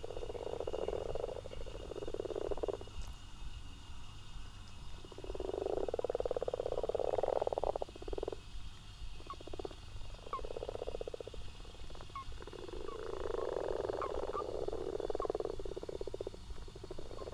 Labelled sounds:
Common Frog (Rana temporaria)
- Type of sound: advertisement call